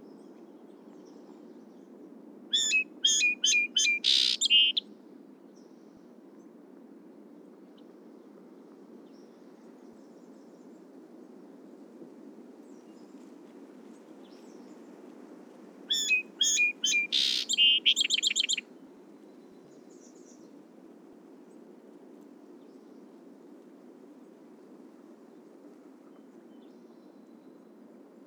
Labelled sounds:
Song Sparrow (Melospiza melodia)
- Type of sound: song